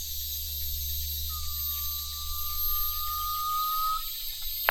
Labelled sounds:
Garnet Pitta (Erythropitta granatina)
- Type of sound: call
- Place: Jalan Mungkom, Brunei
- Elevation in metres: 50
- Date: 2019-03-24 10:00